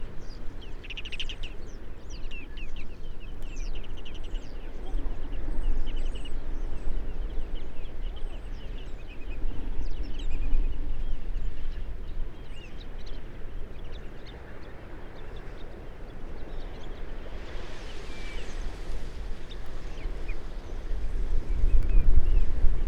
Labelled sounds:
Ruddy Turnstone (Arenaria interpres)
- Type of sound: call
- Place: Amble, Northumberland, England, United Kingdom
- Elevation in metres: 0
- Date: 2016-11-16 07:50
- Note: Turnstone calls ... not filtered ... parabolic ... background noise